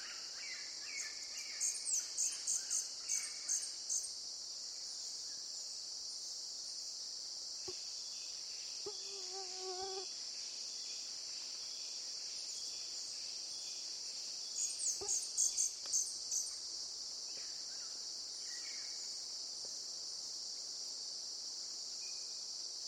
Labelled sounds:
Rufous-tailed Hummingbird (Amazilia tzacatl)
- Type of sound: song